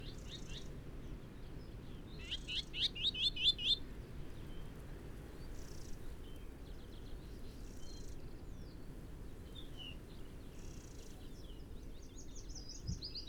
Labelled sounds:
Common Whitethroat (Curruca communis)
- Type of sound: call, song
- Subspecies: communis
- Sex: male
- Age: adult
- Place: Ryedale District (near Helperthorpe), North Yorkshire, England, United Kingdom
- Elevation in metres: 80
- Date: 2020-04-21 06:25
- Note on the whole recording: Whitethroat call ... song ... dpa 4060s in parabolic to MixPre3 ... not filtered ... background noise